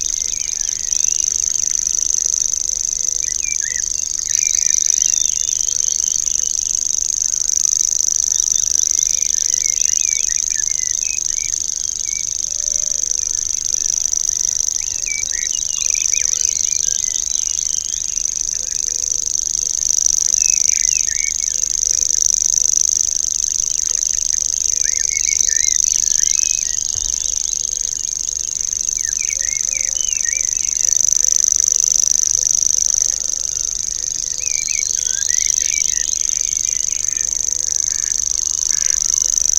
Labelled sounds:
Common Grasshopper Warbler (Locustella naevia)
- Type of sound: song